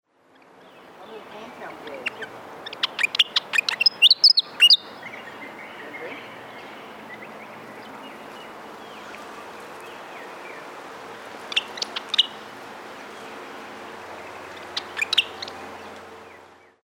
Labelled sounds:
Willie Wagtail (Rhipidura leucophrys)
- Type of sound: song
- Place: Cairns, Queensland, Australia
- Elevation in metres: 0
- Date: 2015-08-09 07:30
- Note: habitat: beach in urban area